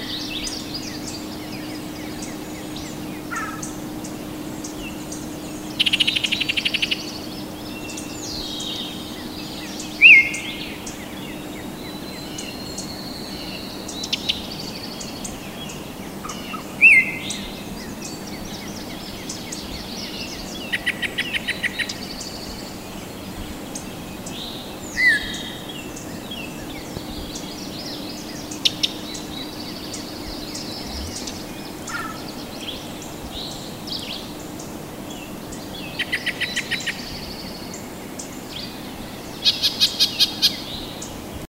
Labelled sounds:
Yellow-breasted Chat (Icteria virens)
- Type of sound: song